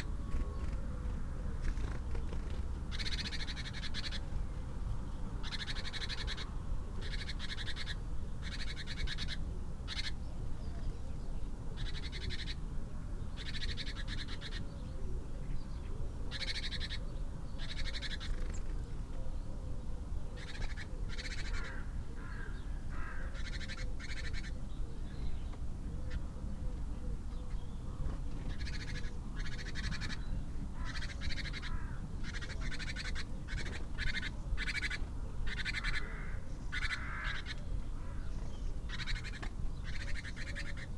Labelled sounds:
Great Tit (Parus major)
- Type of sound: call